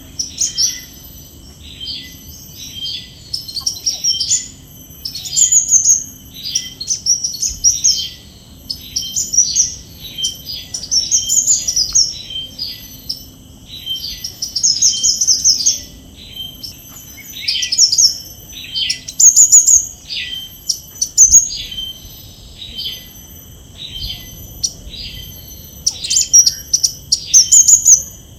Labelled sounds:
Copper-throated Sunbird (Leptocoma calcostetha)
- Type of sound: song